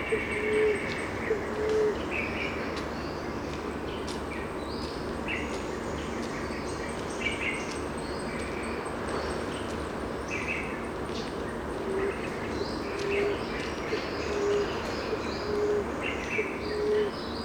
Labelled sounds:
Common Emerald Dove (Chalcophaps indica)
- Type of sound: song